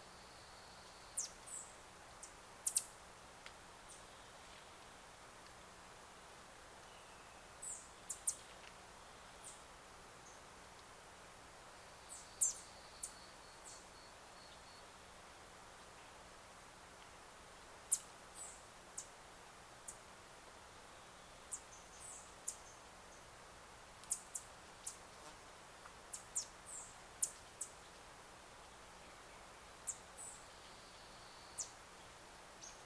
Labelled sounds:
Bay-headed Tanager (Tangara gyrola)
- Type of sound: song